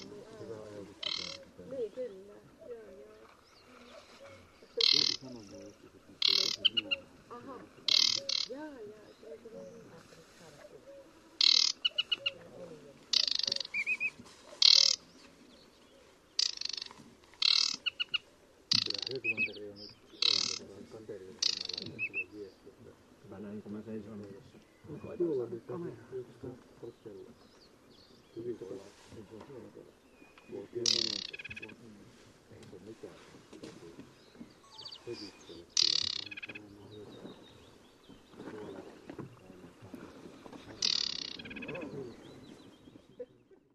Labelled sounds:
Aquatic Warbler (Acrocephalus paludicola)
- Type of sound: song